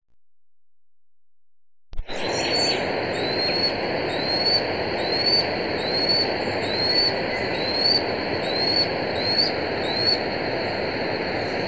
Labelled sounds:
Lanceolated Monklet (Micromonacha lanceolata)
- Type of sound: song
- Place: Andes, Distrito Metropolitano de Quito, Pichincha, Ecuador
- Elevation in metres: 1300
- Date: 2013-01-19 07:30
- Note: after playback of its own song